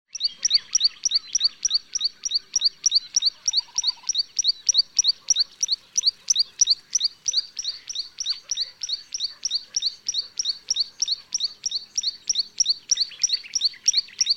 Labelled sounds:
Tawny-flanked Prinia (Prinia subflava)
- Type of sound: song
- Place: Kombo Central, West Coast Region, Gambia
- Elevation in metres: 20
- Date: 2018-06-17 07:30